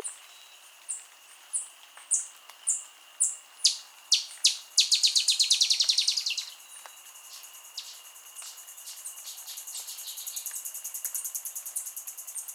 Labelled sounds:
Common Bush Tanager (Chlorospingus flavopectus)
- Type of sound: song